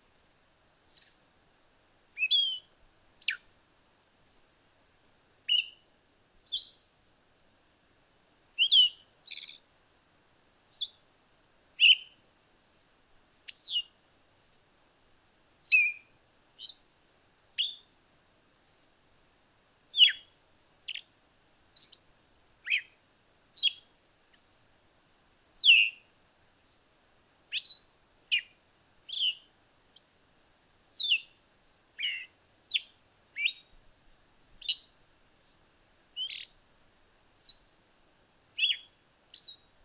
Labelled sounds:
Scaly Thrush (Zoothera dauma)
- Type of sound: song